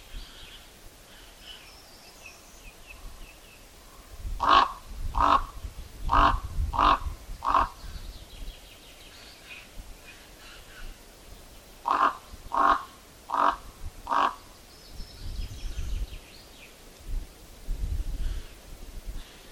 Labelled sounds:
Northern Raven (Corvus corax)
- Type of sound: call